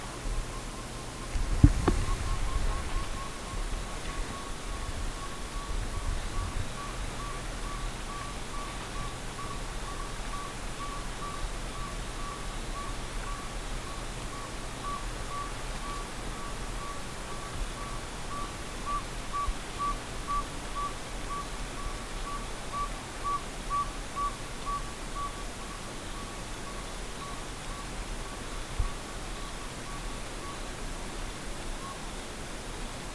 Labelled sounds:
Northern Saw-whet Owl (Aegolius acadicus)
- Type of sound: call
- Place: San Olene Canyon, San Gabriel Mountains, Los Angeles County, California, United States
- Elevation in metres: 850
- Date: 2019-01-30 18:49